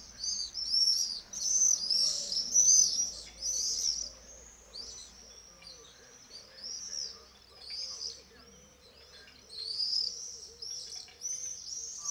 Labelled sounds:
Common Swift (Apus apus)
- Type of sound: flight call